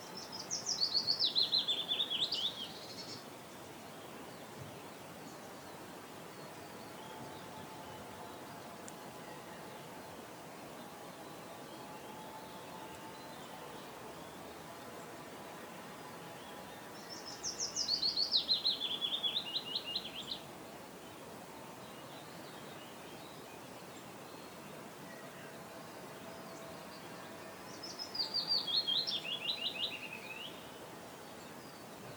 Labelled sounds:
Willow Warbler (Phylloscopus trochilus)
- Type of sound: song